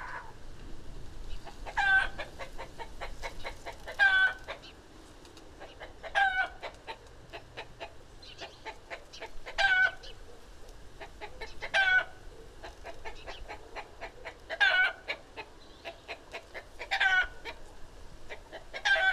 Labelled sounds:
Red Junglefowl (Gallus gallus)
- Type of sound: song